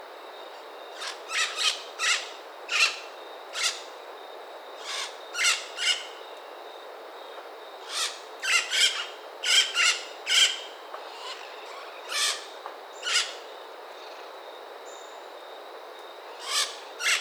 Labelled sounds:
White-capped Parrot (Pionus seniloides)
- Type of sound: call, flight call
- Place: Otun-Quimbaya. Pereira. Risaralda deparment., Colombia
- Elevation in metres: 1900
- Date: 2019-04-15 06:30